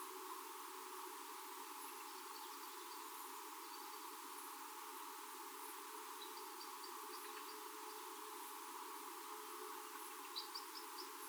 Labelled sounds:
Common Blackbird (Turdus merula)